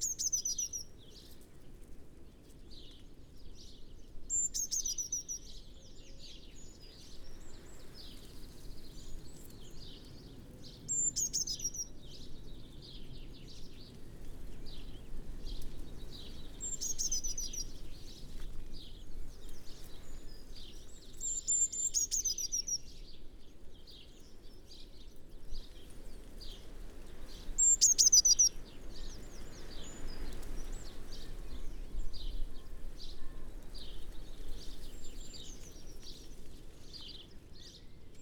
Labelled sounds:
Eurasian Blue Tit (Cyanistes caeruleus)
- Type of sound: call